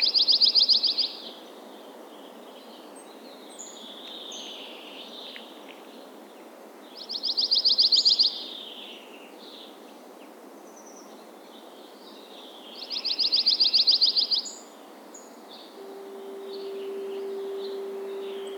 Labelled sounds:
Dark-eyed Junco (Junco hyemalis)
- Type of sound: song